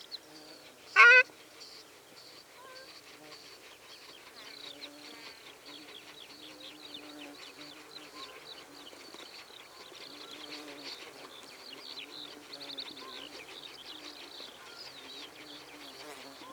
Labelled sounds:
Ruddy Shelduck (Tadorna ferruginea)
- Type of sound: flight call
- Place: Torma Lake, Buryatia, Russian Federation
- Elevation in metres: 550
- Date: 2019-06-24 10:30